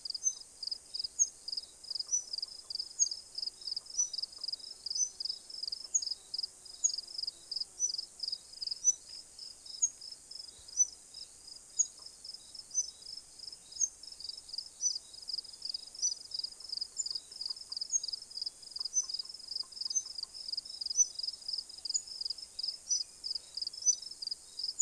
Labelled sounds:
Blue-throated Mountaingem (Lampornis clemenciae)
- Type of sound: song